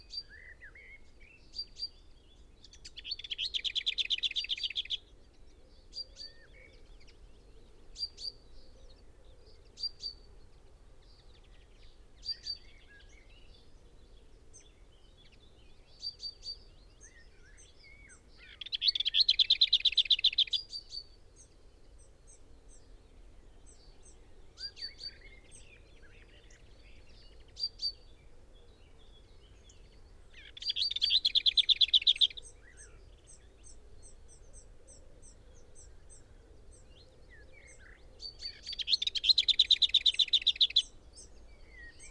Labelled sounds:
Lesser Whitethroat (Curruca curruca)
- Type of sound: song
- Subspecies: curruca
- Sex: male
- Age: adult
- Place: Ryedale District (near West Lutton), North Yorkshire, England, United Kingdom
- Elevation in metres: 100
- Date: 2022-05-06 07:01